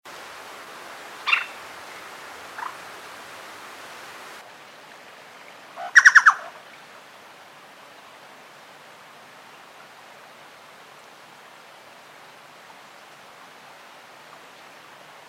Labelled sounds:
Chucao Tapaculo (Scelorchilus rubecula)
- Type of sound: call, song
- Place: Río Lenca, Parque Nacional Alerce Andino, Llanquihue, Los Lagos, Chile
- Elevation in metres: 150
- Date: 2020-03-01 15:00
- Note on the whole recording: DCB 805-3, two individuals